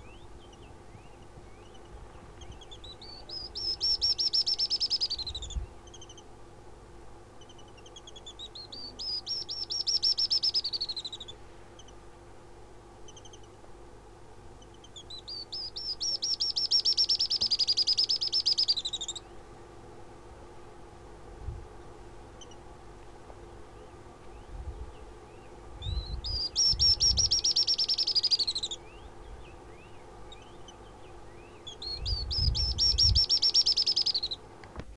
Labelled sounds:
Itatiaia Spinetail (Asthenes moreirae)
- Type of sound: song